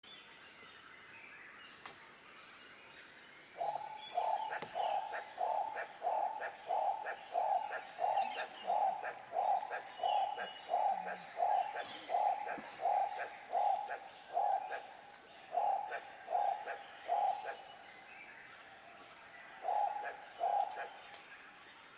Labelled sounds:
Guinea Turaco (Tauraco persa)
- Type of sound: song
- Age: adult
- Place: Quitende, Quitexe, Uíge Province, Angola
- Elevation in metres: 650
- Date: 2019-09-24 09:30
- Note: unaltered recording in selectively logged primary rainforest, canopy